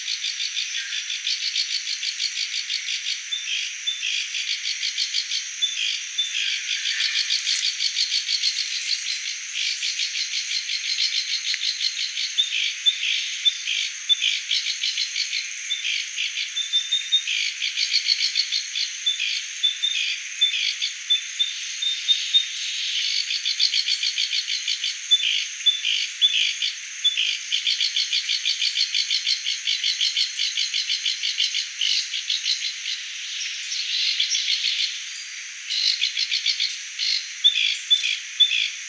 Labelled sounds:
Sharpe's Akalat (Sheppardia sharpei)
- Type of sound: alarm call
- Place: Vikongwa camp and general area, Ndundulu, Udzungwa Mts, Tanzania
- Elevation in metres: 1385
- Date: 2018-11-03 11:17
- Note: Volume increase and high pass filter applied using Audacity. Two different call types can be heard - the constant "di-di-di/dy-dy-dy" and the longer more harsh call type (many notes)